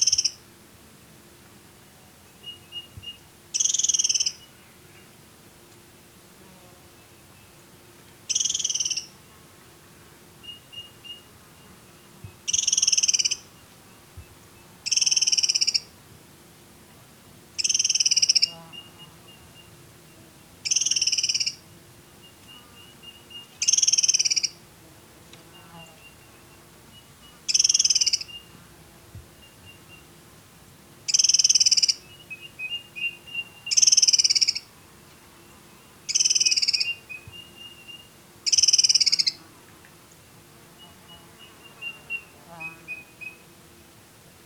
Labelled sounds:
Brown-rumped Tapaculo (Scytalopus latebricola)
- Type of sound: alarm call